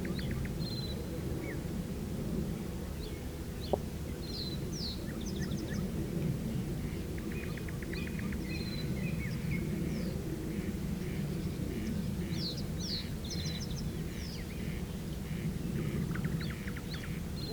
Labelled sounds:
Common Reed Bunting (Emberiza schoeniclus)
- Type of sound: song